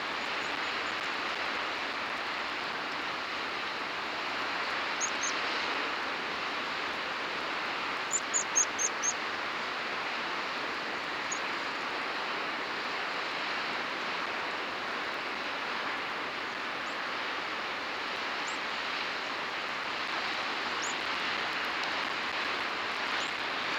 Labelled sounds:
European Rock Pipit (Anthus petrosus)
- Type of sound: call, flight call, various calls
- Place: Île-de-Sein, Finistère, Bretagne, France
- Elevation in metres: 0
- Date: 2019-10-10 09:00